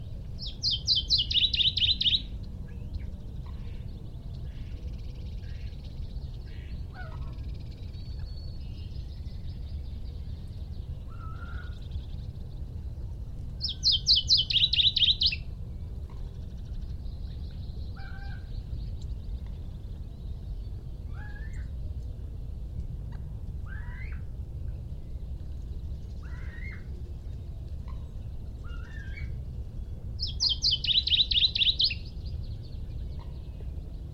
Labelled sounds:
Black-polled Yellowthroat (Geothlypis speciosa)
- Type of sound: song
- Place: Ciénegas del Lerma, México, Mexico
- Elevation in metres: 2600
- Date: 2015-06-21 09:30
- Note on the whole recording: this song is different of the others one that I just upload